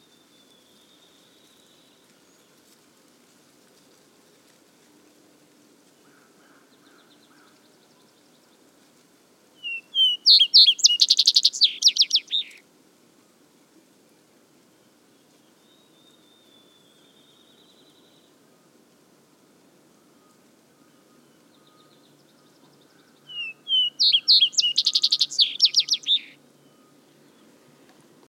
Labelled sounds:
Vesper Sparrow (Pooecetes gramineus)
- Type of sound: song